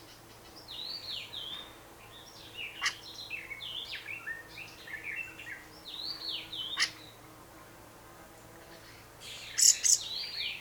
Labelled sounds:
Fieldfare (Turdus pilaris)
- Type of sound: call